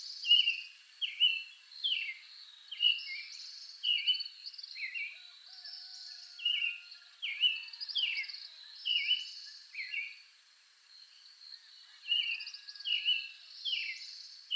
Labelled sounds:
Summer Tanager (Piranga rubra)
- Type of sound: song